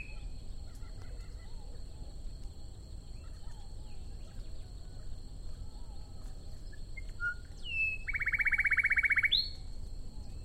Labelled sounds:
Banded Wren (Thryophilus pleurostictus)
- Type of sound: song